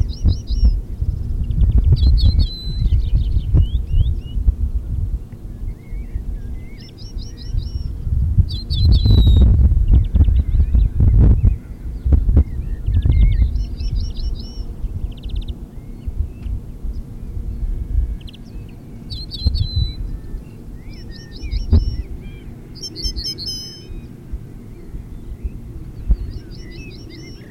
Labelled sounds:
Cretzschmar's Bunting (Emberiza caesia)